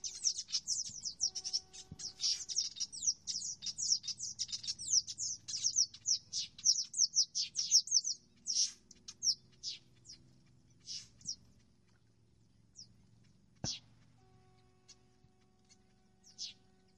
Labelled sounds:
Black-headed Weaver (Ploceus melanocephalus)